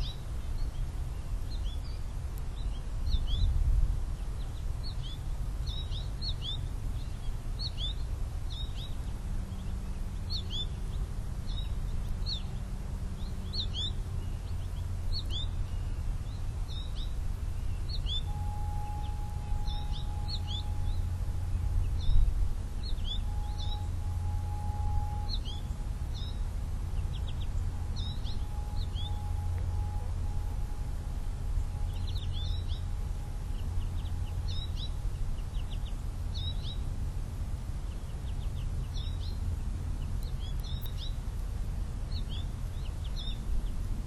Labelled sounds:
American Goldfinch (Spinus tristis)
- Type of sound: call